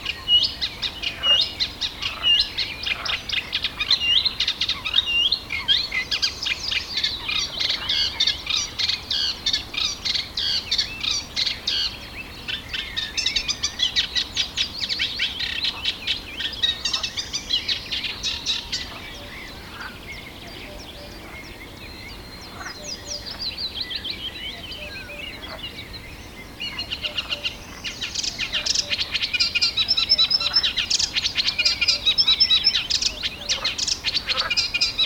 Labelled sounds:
Eurasian Reed Warbler (Acrocephalus scirpaceus)
- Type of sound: song
- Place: Kalmthout, Antwerpen, Vlaanderen, Belgium
- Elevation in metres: 20
- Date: 2018-04-22 00:00